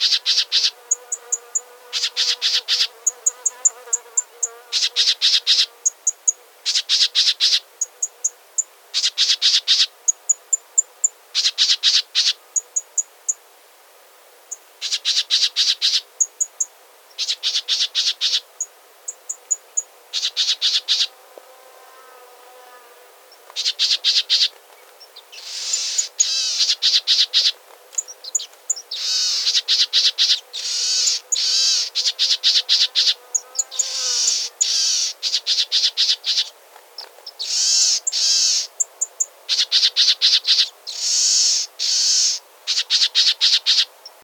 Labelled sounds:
Black-tailed Gnatcatcher (Polioptila melanura)